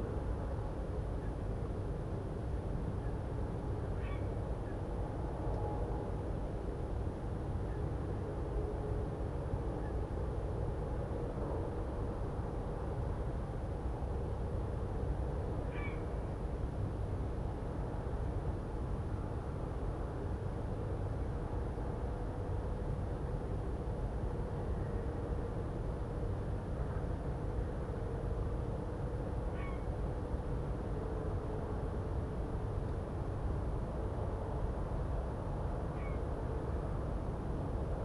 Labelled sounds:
Grey Heron (Ardea cinerea)
- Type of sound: nocturnal flight call